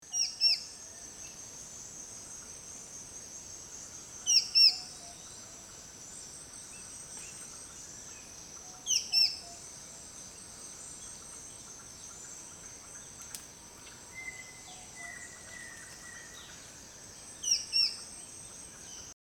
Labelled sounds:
White-flanked Antwren (Myrmotherula axillaris)
- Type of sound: call
- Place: Pipeline road - begin, Panama
- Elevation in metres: 70
- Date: 2013-04-24 09:30
- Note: bird calling from a smaller tree in primary forest close to the road